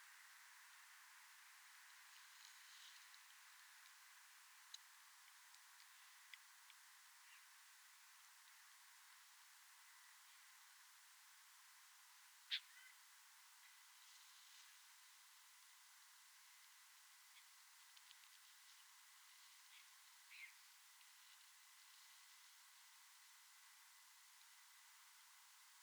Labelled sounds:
Short-eared Owl (Asio flammeus)